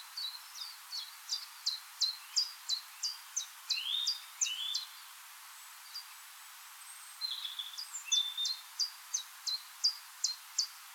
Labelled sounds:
European Robin (Erithacus rubecula)
- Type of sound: song